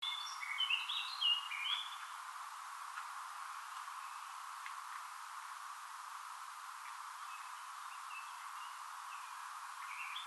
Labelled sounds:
Eurasian Blackcap (Sylvia atricapilla)
- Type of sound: song
- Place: Augsburg, Hugenotten Weg -7brusta.nihol, Germany
- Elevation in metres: 500
- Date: 2016-07-21 05:00
- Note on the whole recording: part3of3--1423_057 -- in mixed forest -- sound was trapped ...(habi IV) ...part 1 is: XC337009 -- part 2 is: XC337011